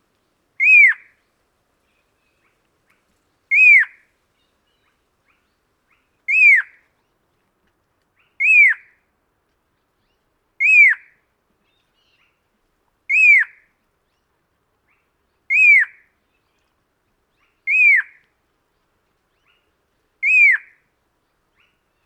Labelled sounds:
Ocellated Tapaculo (Acropternis orthonyx)
- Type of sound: song